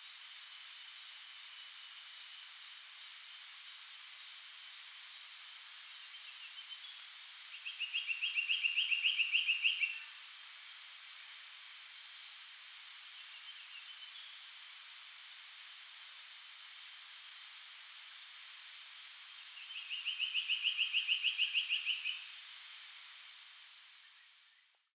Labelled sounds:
Large Woodshrike (Tephrodornis virgatus)